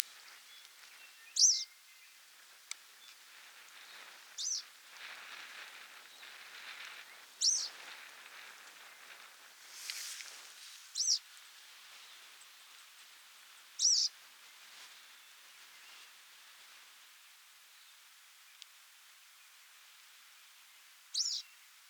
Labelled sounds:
New Zealand Pipit (Anthus novaeseelandiae)
- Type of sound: call
- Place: Bealey, Selwyn District, Canterbury, New Zealand
- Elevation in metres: 650
- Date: 2015-04-05 14:00